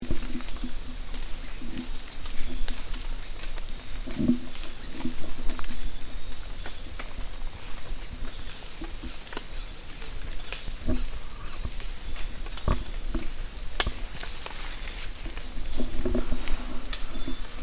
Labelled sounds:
Ochre-bellied Flycatcher (Mionectes oleagineus)
- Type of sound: song
- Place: Sabanalarga, Antioquia, Colombia
- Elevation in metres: 1000
- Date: 2017-06-15 08:00
- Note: A pair heard on understory in forest edge of premontane forest. Recording distance was 15 meters